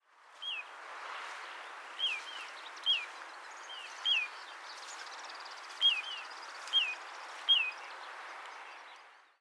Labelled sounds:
Little Ringed Plover (Charadrius dubius)
- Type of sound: alarm call, call
- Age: adult
- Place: Staw GRABOWIEC (near Tychy), Tychy, śląskie, Poland
- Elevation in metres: 260
- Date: 2020-05-16 09:45
- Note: A small fish pond near the road, high pass filter 2000 Hz 6 dB, ZOOM H1n